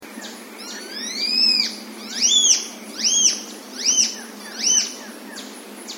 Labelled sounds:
Olive-backed Woodcreeper (Xiphorhynchus triangularis)
- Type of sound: call
- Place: Old rd Cochabamba - V. Tunari, Camp 4; Carrasco NP, Cochabamba, Bolivia
- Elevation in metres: 1000
- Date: 1996-08-26 6:43